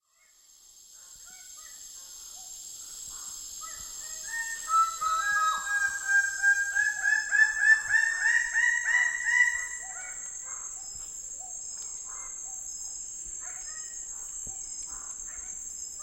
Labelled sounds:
Greater Bird-of-paradise (Paradisaea apoda)
- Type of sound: call
- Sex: male
- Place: km 17 Kiunga-Tabubil road, Western Province, Papua New Guinea
- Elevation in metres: 70
- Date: 2017-08-27 16:30
- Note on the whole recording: Another cut of same birds as featured at XC385940